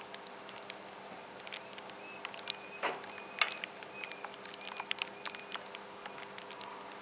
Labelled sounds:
Eurasian Stone-curlew (Burhinus oedicnemus)
- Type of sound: call, flight call, nocturnal flight call
- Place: Rochefort, Charente-Maritime, Nouvelle-Aquitaine, France
- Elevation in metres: 10
- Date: 2023-02-17 03:30